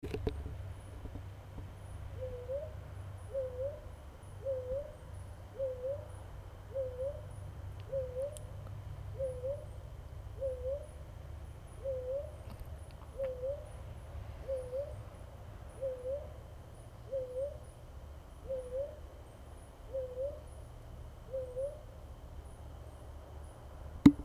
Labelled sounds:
Brown Hawk-Owl (Ninox scutulata)
- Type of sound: call, song
- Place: Singinawa Jungle Lodge, Balaghat district, Madhya Pradesh, India
- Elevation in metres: 550
- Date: 2019-03-06 20:30
- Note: A single individual was heard daily for over a month during March-April 2019 period at the location. Calling would generally start around 20:00 hours, and sometimes go on till the middle of the night. Occasionally the owl was even heard early in the morning. As this is the start of the summer, and breeding season for several of the resident species of the place, this could be a call to attract a mate. Post this month-long observation, the species was heard occasionally, and a pair was seen on a few occasions as well